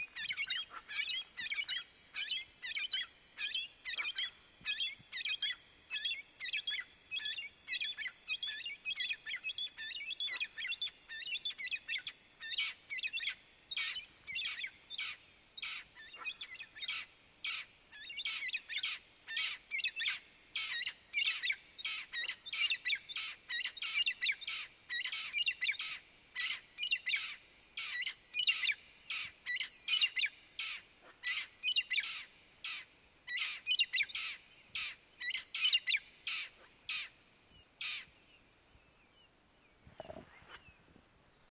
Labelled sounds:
Verreaux's Monal-Partridge (Tetraophasis obscurus)
- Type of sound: song
- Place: Bei Mu-Ping area, Wolong-Balang Shan highway, Sichuan, China
- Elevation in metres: 3458
- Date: 2010-05-05 8:30